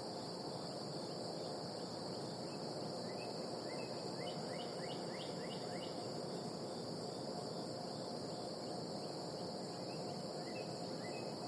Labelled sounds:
Northern Cardinal (Cardinalis cardinalis)